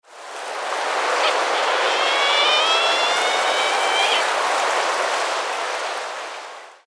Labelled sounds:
Kermadec Petrel (Pterodroma neglecta)
- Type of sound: call
- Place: Motu, Isla de Pascua-Easter Island, Chile
- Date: 2003-03-04